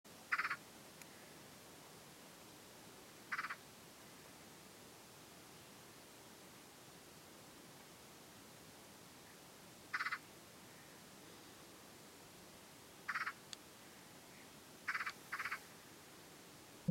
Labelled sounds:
Eurasian Magpie (Pica pica)
- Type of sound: call
- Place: Ayni, Sughd Province, Tajikistan
- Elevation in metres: 3400
- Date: 2017-08-11 12:30